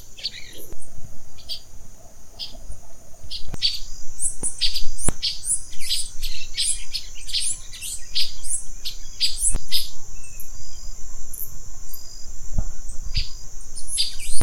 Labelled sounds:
Silver-beaked Tanager (Ramphocelus carbo)
- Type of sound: song